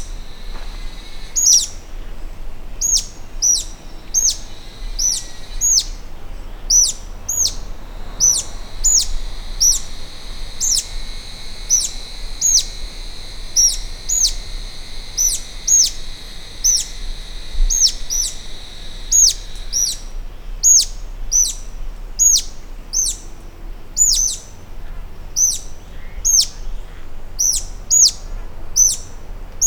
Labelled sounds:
Grey-bellied Spinetail (Synallaxis cinerascens)